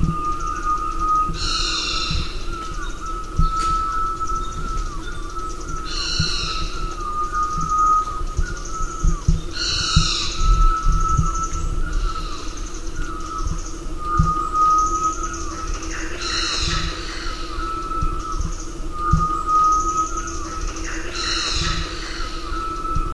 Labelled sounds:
Rufous-throated Partridge (Arborophila rufogularis)
- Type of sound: song